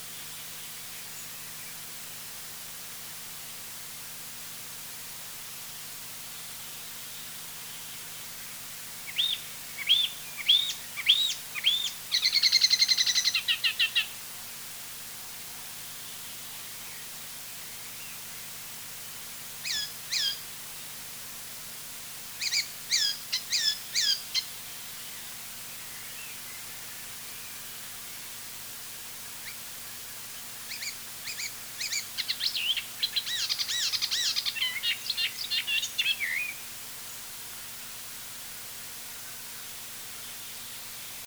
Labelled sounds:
Icterine Warbler (Hippolais icterina)
- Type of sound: song